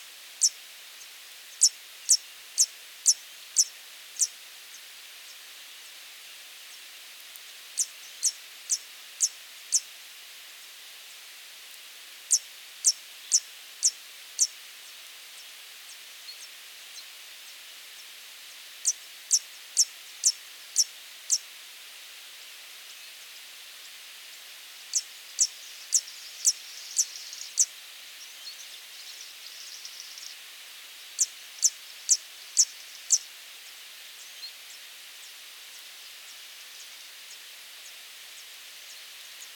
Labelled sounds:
Sparkling Violetear (Colibri coruscans)
- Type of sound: song